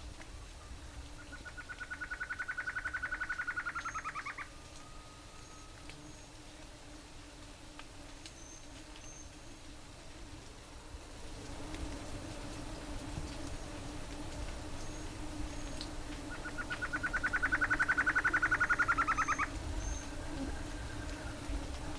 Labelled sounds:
Amazonian Antshrike (Thamnophilus amazonicus)